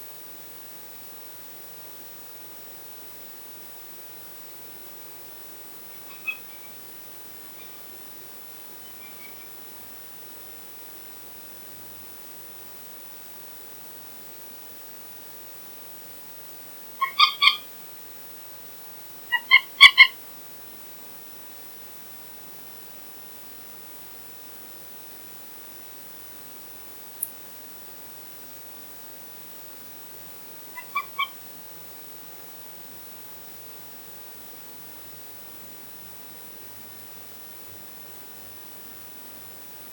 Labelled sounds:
Common Moorhen (Gallinula chloropus)
- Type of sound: nocturnal flight call
- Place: Berlin, Berlin, Germany
- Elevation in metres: 50
- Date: 2021-04-03 02:00
- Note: Most likely Common Moorhen or Eurasian Coot. I would appreciate feedback. High-pass filter at 500Hz with 12dB, Noise reduction